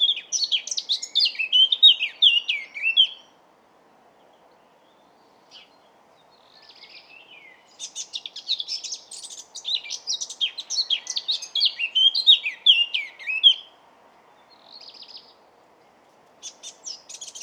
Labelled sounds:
Eurasian Blackcap (Sylvia atricapilla)
- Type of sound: song